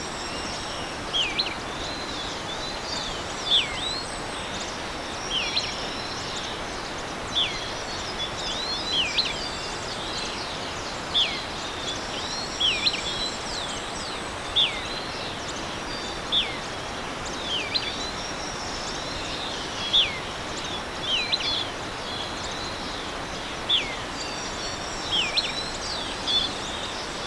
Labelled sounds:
Euler's Flycatcher (Lathrotriccus euleri)
- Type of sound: dawnsong